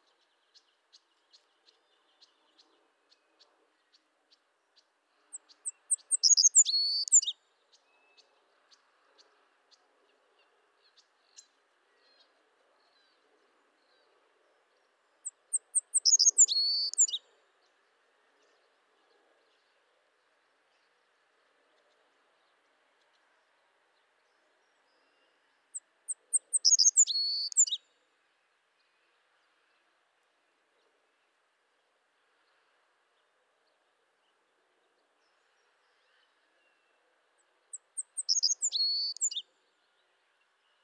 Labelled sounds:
Savannah Sparrow (Passerculus sandwichensis)
- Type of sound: song